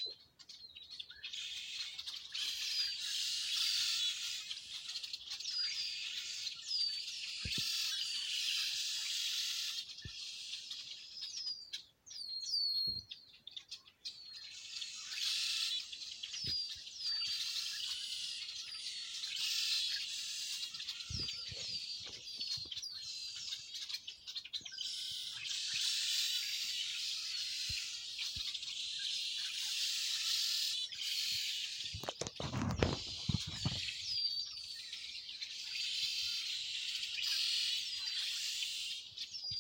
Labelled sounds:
Red-shouldered Blackbird (Agelaius assimilis)